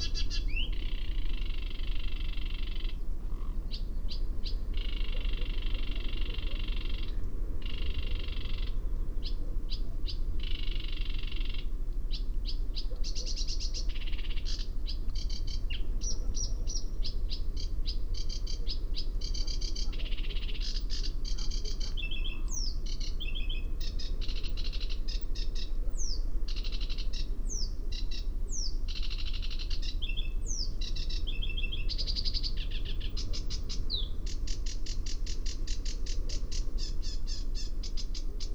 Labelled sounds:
Sedge Warbler (Acrocephalus schoenobaenus)
- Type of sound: song